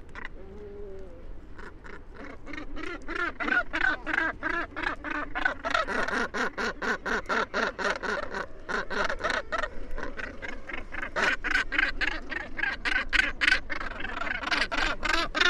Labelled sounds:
Northern Gannet (Morus bassanus)
- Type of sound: call